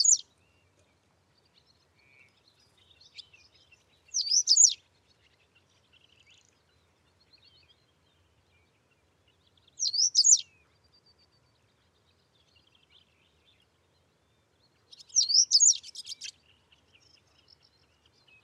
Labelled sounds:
Citrine Wagtail (Motacilla citreola)
- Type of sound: song